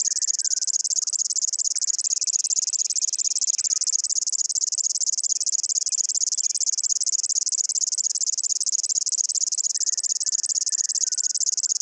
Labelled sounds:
River Warbler (Locustella fluviatilis)
- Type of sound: song